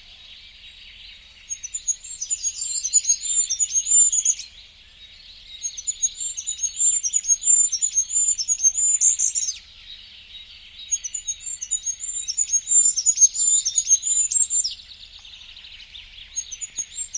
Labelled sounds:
Goldcrest (Regulus regulus)
- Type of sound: song